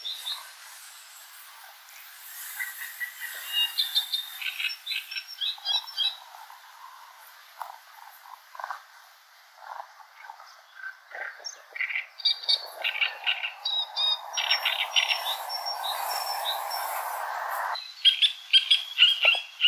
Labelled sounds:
Great Reed Warbler (Acrocephalus arundinaceus)
- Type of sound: song